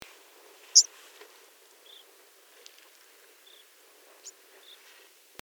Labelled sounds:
Andean Negrito (Lessonia oreas)
- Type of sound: call
- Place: Ondores, Junin, Peru
- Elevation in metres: 4100
- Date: 2009-11-19 13:30
- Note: call from a male bird